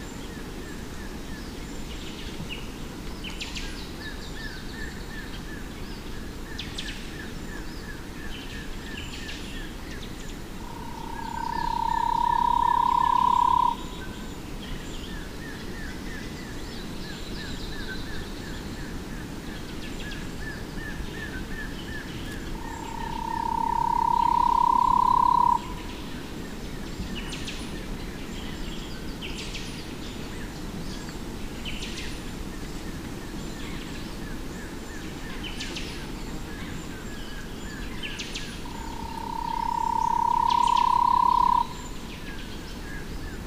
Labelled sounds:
White-breasted Tapaculo (Eleoscytalopus indigoticus)
- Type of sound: song